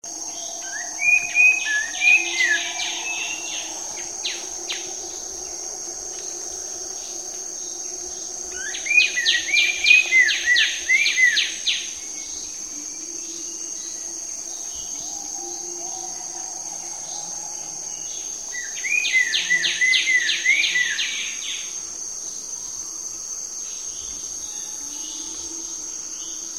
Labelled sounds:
Sooty-capped Babbler (Malacopteron affine)
- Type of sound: subsong
- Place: Sungai Relau, Pahang, Malaysia
- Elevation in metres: 168
- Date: 2010-08-31 09:40
- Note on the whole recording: Robson's field guide describes this as 'a variable, well-phrased subsong'